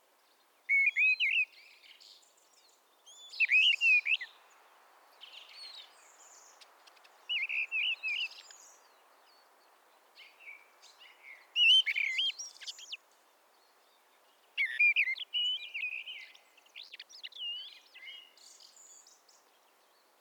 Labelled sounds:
Mistle Thrush (Turdus viscivorus)
- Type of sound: song
- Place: Kniptjärnsvägen, Falun, Sweden
- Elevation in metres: 200
- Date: 2017-04-30 06:24
- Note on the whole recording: Song from a bird in the top of a tree